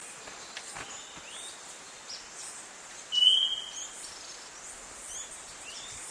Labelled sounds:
Grey-tailed Piha (Snowornis subalaris)
- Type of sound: song
- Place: Cabañas Yankuam, Zamora-Chinchipe, Ecuador
- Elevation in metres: 1040
- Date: 2015-11-17 15:00
- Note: Along the road with big forest around